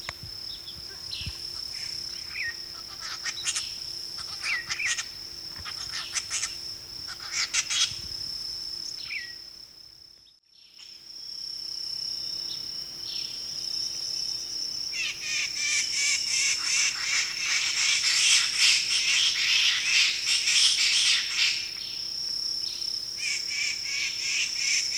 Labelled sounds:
Fasciated Wren (Campylorhynchus fasciatus)